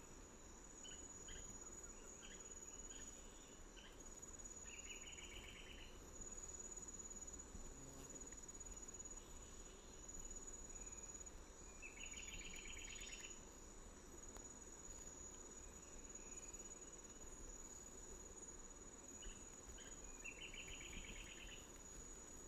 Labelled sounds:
Dusky Antbird (Cercomacroides tyrannina)
- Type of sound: song